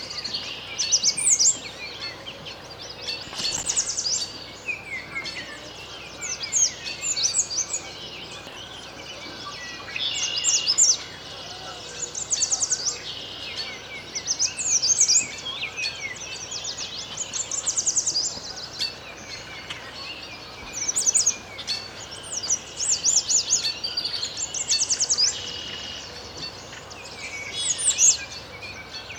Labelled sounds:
American Redstart (Setophaga ruticilla)
- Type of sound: song
- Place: Magee Marsh, Ohio, United States
- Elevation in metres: 170
- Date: 2018-05-09 7:15